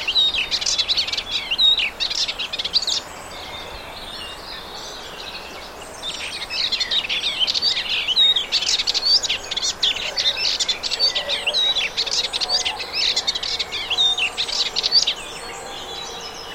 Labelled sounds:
Melodious Warbler (Hippolais polyglotta)
- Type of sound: song